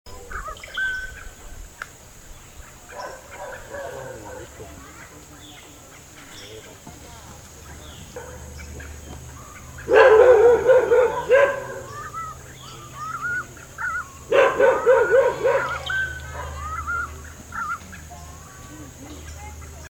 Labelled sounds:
Collared Puffbird (Bucco capensis)
- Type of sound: song
- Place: San Jose de Guaviare - Departamento del Guaviare, Colombia
- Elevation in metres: 50
- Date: 2012-06-28 07:08